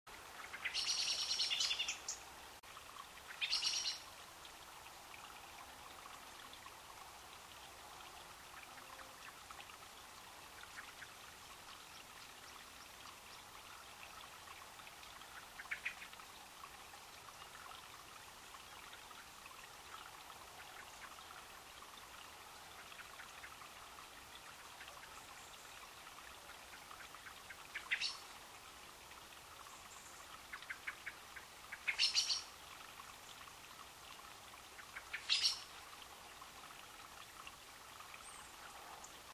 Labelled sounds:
Common Blackbird (Turdus merula)
- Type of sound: call, flight call
- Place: arroyo algarbe, hinojos, huelva, andalucía, Spain
- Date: 2015-12-10